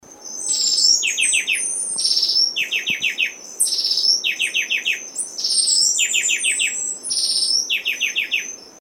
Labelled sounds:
White-breasted Wood Wren (Henicorhina leucosticta)
- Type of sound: song
- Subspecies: hauxwelli
- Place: ACM Riberas del Zamora, Limón Indanza, Morona Santiago, Ecuador
- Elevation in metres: 650
- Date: 2014-01-20 18:00